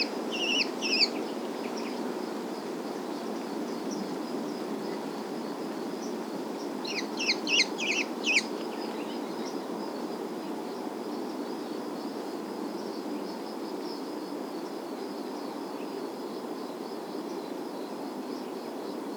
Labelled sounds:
American Kestrel (Falco sparverius)